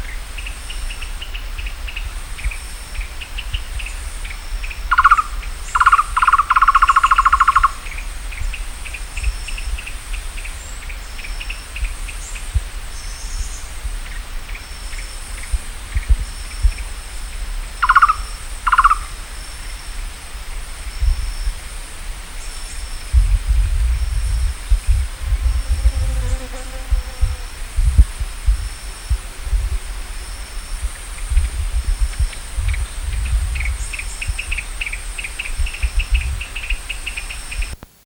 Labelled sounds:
Flame-fronted Barbet (Psilopogon armillaris)